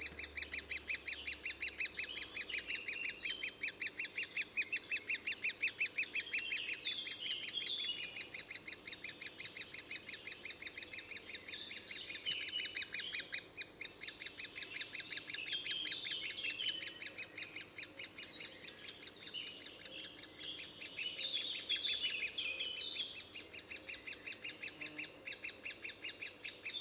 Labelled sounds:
Great Spotted Woodpecker (Dendrocopos major)
- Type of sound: begging call
- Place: Raizeux, Yvelines, Île-de-France, France
- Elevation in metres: 140
- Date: 2020-06-10 10:30